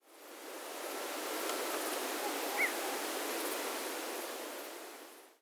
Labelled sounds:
Little Bittern (Ixobrychus minutus)
- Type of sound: flight call
- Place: Gmina Ustrzyki Dolne (near Brzegi Dolne), bieszczadzki, Województwo podkarpackie, Poland
- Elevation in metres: 440
- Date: 2019-07-29 02:15